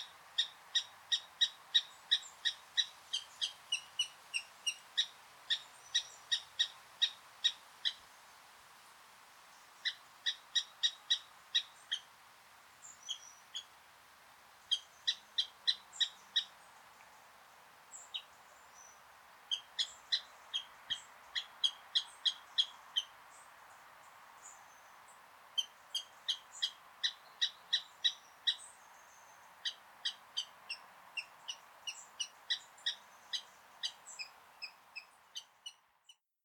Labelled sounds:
Water Rail (Rallus aquaticus)
- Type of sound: alarm call